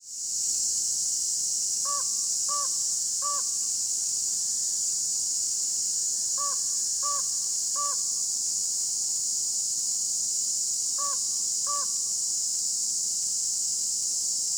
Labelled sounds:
Slaty-legged Crake (Rallina eurizonoides)
- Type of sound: song
- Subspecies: formosana
- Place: Xinshi District, Tainan City, Taiwan
- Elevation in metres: 40
- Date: 2020-06-24 06:58